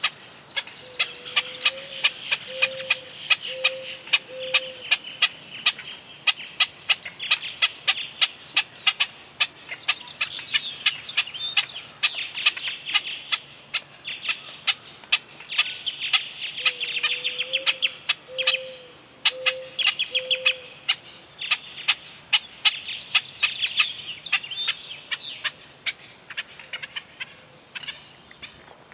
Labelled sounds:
Boat-tailed Grackle (Quiscalus major)
- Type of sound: call
- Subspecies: torreyi
- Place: Skidaway Island, Chatham County, GA USA, United States
- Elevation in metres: 4
- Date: 2014-05-26 09:30